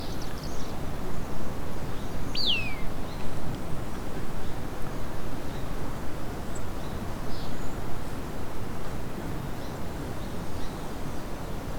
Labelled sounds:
Mountain Elaenia (Elaenia frantzii)
- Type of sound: song
- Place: Reserva San Rafael, Vereda La Aguadita, Fusafasugá, Cundinamarca, Colombia
- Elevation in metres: 2000
- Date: 2015-05-09 13:17
- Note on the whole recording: One bird singing in low shrubs near to secondary forest. Distance: 30 m to mic. ID accurancy: 100%. Habitat: Secondary montane forest. Code: 150509_2394. TASCAM DR 100 MKII with internal mic